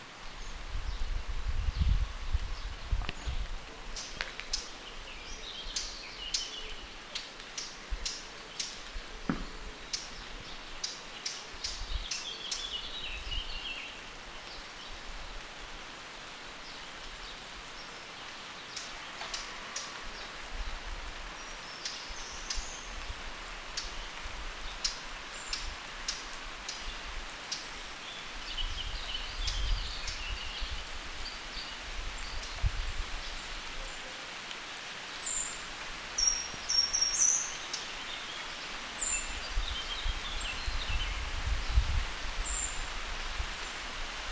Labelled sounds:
Short-toed Treecreeper (Certhia brachydactyla)
- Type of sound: song